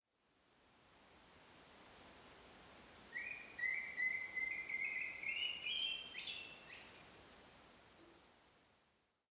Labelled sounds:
Eurasian Pygmy Owl (Glaucidium passerinum)
- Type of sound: autumn song
- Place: Stołów (near Brenna), Cieszyn County, Silesian Voivodeship, Poland
- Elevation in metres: 1000
- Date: 2023-10-02 06:00